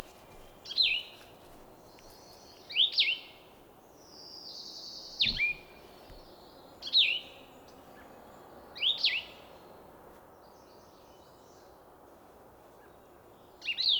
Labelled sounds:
Cassin's Vireo (Vireo cassinii)
- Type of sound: song
- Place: Forests for the World, Canada
- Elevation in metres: 800
- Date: 2022-06-05 08:30
- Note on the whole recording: Recorded by Sennheiser MKH 70 P48